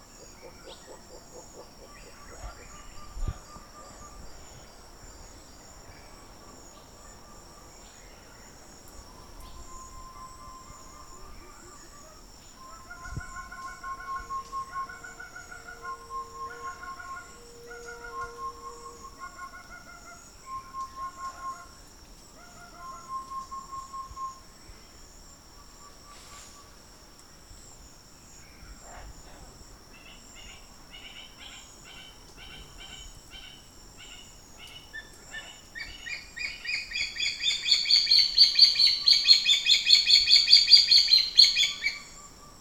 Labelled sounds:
African Pied Hornbill (Lophoceros fasciatus)
- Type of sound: call